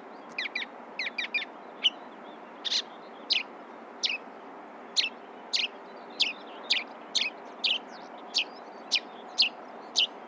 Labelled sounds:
Marsh Warbler (Acrocephalus palustris)
- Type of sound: song